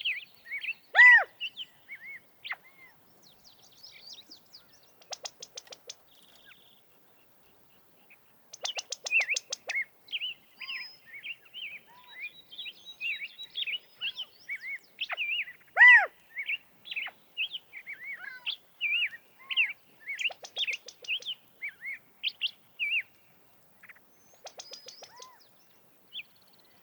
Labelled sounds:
California Quail (Callipepla californica)